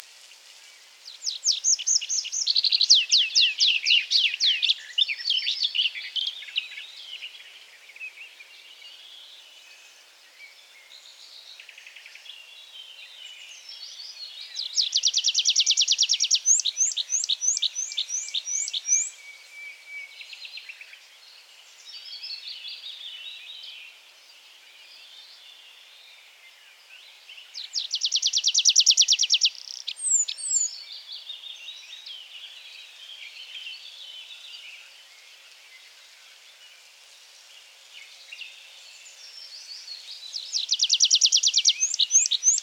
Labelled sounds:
Tree Pipit (Anthus trivialis)
- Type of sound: song
- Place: Offenbach (near Langen (Hessen)), Darmstadt, Hessen, Germany
- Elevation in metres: 100
- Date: 2022-05-08 10:15